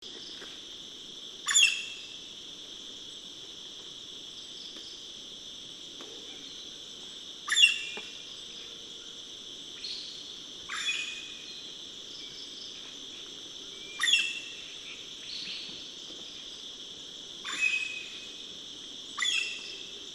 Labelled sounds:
Andaman Woodpecker (Dryocopus hodgei)
- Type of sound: drumming
- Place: Chiriya Tappu, South Andaman, India
- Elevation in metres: 30
- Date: 2006-12-14 16:30